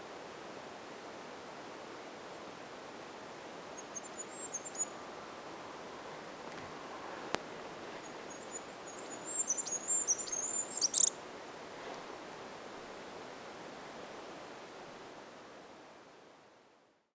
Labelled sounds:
Goldcrest (Regulus regulus)
- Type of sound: song